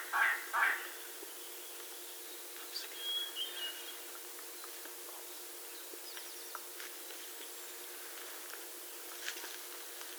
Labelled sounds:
Elegant Trogon (Trogon elegans)
- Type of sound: song